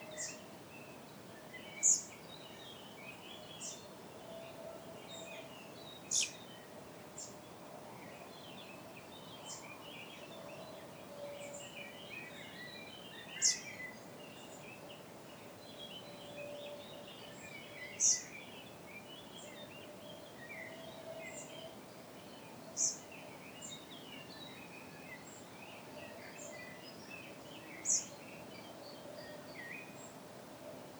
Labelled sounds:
Spotted Flycatcher (Muscicapa striata)